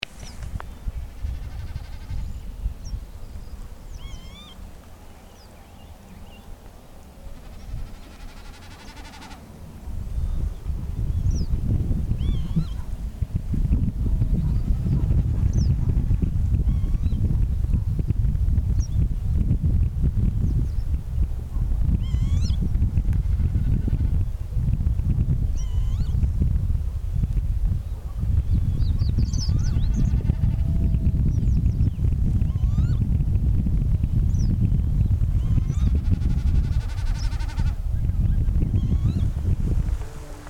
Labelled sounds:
Common Snipe (Gallinago gallinago)
- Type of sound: flight call
- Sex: male
- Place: Gmina Orońsko (near Orońsko), szydłowiecki, mazowieckie, Poland
- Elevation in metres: 170
- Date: 2015-05-27 19:00